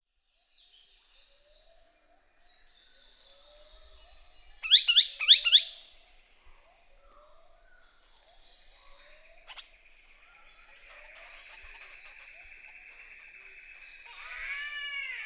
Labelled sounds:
Australian Logrunner (Orthonyx temminckii)
- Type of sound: song
- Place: Lamington National Park (near O'reilly), Queensland, Australia
- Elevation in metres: 900
- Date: 2012-12-19 07:00